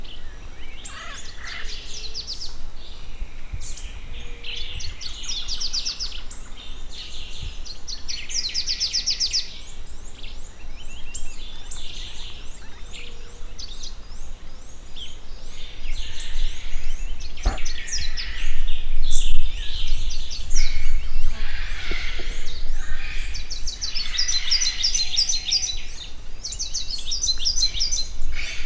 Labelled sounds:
Rufous-capped Warbler (Basileuterus rufifrons)
- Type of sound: song
- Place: San Antonio, Cayo District, Belize
- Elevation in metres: 400
- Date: 2023-04-25 06:47